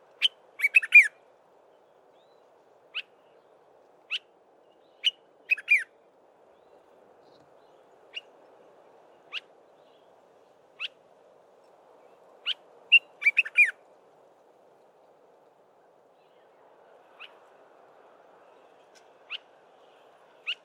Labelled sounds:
Dark-capped Bulbul (Pycnonotus tricolor)
- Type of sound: song